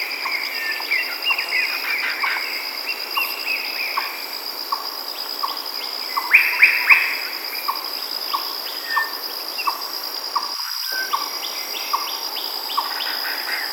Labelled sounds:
Green Barbet (Stactolaema olivacea)
- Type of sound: song
- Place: Vikongwa camp and general area, Ndundulu, Udzungwa Mts, Tanzania
- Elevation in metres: 1380
- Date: 2018-11-01 09:11
- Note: Volume increase and high pass filter applied using Audacity. As not a clean recording - listen for the rather deep "tock-tock" call